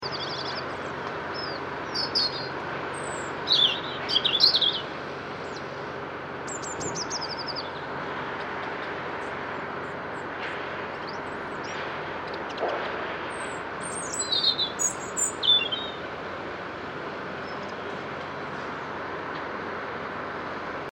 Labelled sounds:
European Robin (Erithacus rubecula)
- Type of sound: song
- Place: Парк Темза Бар'єр (near London), Greater London, England, United Kingdom
- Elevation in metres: 10
- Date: 2017-01-19 11:30